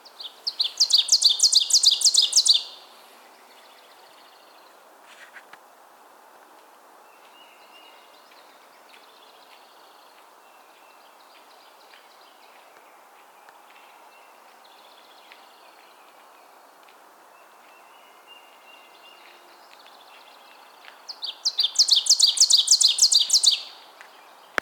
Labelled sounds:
Ovenbird (Seiurus aurocapilla)
- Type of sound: song